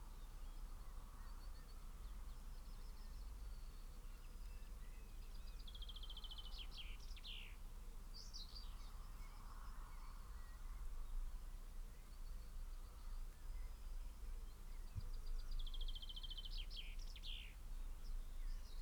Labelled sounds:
Common Whitethroat (Curruca communis)
- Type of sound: song